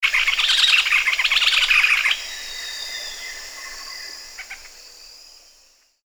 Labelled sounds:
Yellow-billed Nunbird (Monasa flavirostris)
- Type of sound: canto
- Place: Ramal do Noca, Brazil
- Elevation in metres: 200
- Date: 2018-07-18 09:25